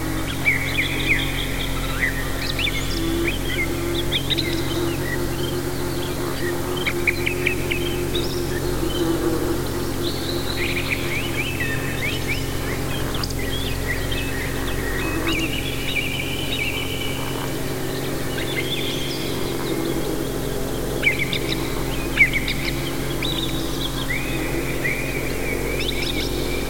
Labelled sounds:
Eurasian Woodcock (Scolopax rusticola)
- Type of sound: song
- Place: Takenetorp, Högboda, Värmland, Sweden
- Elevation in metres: 150
- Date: 1997-05-17 09:00